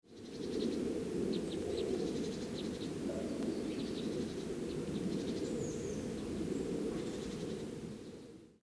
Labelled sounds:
Red Crossbill (Loxia curvirostra)
- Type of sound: flight call
- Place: Naturpark Stromberg-Heuchelberg, Baden-Württemberg, Germany
- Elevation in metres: 340
- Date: 2015-10-17
- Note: Type D. Low flight over mixed forest. Morning